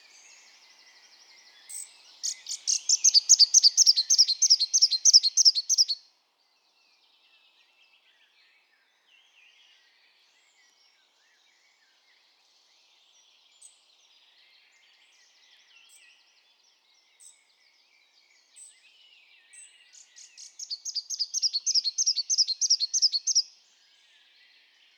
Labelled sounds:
Red-breasted Flycatcher (Ficedula parva)